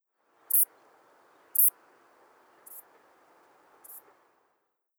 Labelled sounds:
Alpine Saddle-backed Bush-cricket (Ephippiger terrestris)
- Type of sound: calling song
- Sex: male
- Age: adult
- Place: Saint-Jeannet, Alpes-Maritimes, Provence-Alpes-Côte d'Azur, France
- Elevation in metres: 130
- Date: 2016-06-21 11:55
- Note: Temperature unknown. High-pass filtered. me66